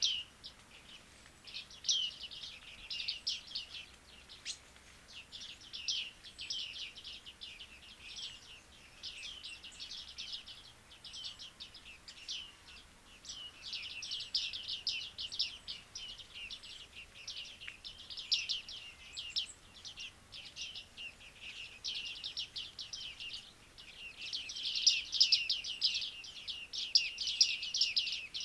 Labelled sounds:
Bearded Reedling (Panurus biarmicus)
- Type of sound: call